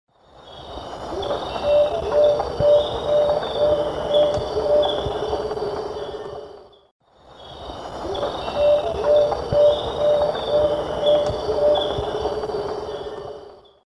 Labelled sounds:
Tawny-bellied Screech Owl (Megascops watsonii)
- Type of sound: shortsong (atypical)
- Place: Pastaza: Kapawi area, Ecuador
- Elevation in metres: 250